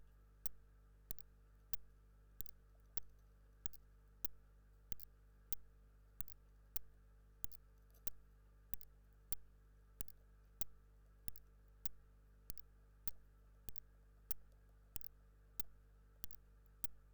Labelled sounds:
Brunner's Plump Bush-cricket (Isophya brunneri)
- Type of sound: calling song
- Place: Crimea, Chetyrdag, Ukraine
- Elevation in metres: 1250
- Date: 2010-07-26 23:30